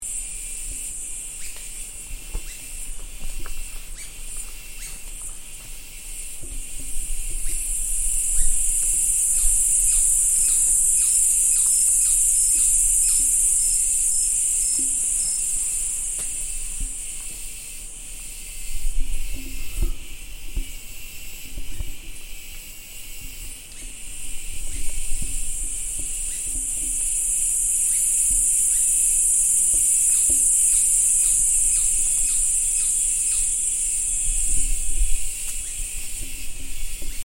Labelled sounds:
Ochre-bellied Flycatcher (Mionectes oleagineus)
- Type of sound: song
- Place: Sabanalarga, Antioquia, Colombia
- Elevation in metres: 1000
- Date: 2017-06-14 17:00
- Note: A pair was seen and heard on understory in forest interior near to vines and tangled vegetation. Male was active doing short flies between branches. Recording distance was 10 meters. The cut was amplified ( 6 db)